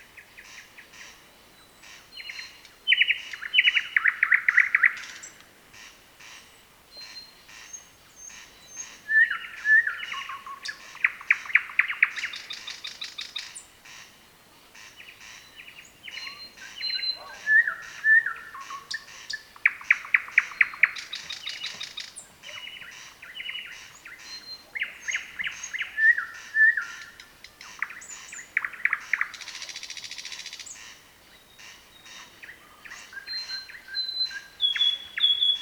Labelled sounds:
Thrush Nightingale (Luscinia luscinia)
- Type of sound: song